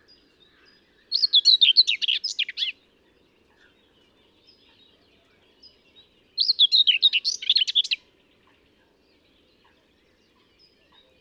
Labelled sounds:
Common Whitethroat (Curruca communis)
- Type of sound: song